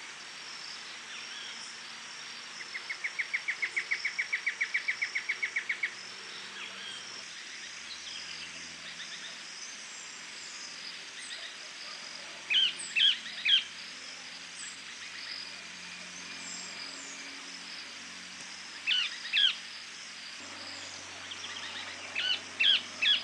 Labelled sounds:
Black-hooded Antwren (Formicivora erythronotos)